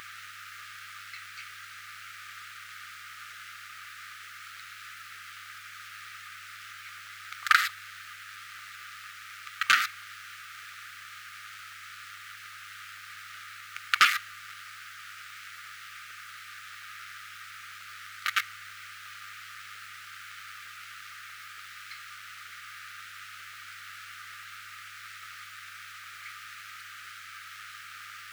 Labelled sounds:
Cyprian Plump Bush-cricket (Isophya mavromoustakisi)
- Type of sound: calling song
- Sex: male
- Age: adult
- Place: Lemesos, Chandria (33° 0' E, 34° 57' N), coll. K.-G. Heller, location: loc_HEL01001, Cyprus
- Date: 2001-05-13
- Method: studio recording
- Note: original filename: ISMV0107.wav, intervals of one to several minutes between songs; Tier adult 10.05.2001, 1 kHz high pass